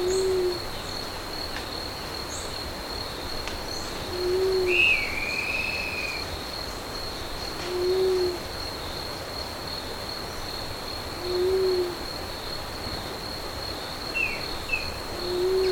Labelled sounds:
Ruddy Quail-Dove (Geotrygon montana)